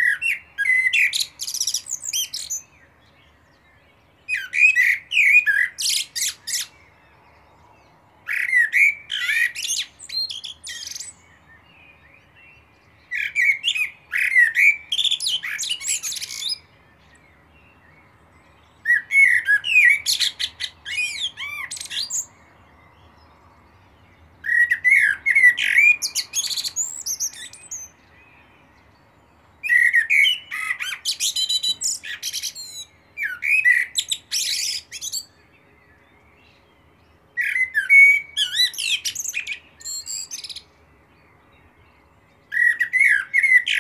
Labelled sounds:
Common Blackbird (Turdus merula)
- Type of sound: song